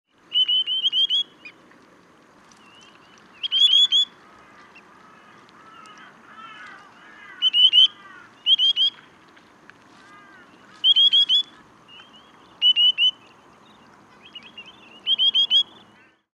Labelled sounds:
Grey-tailed Tattler (Tringa brevipes)
- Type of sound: call
- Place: Omaha beach, Ishigaki-jima, Japan
- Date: 2015-05-26 14:30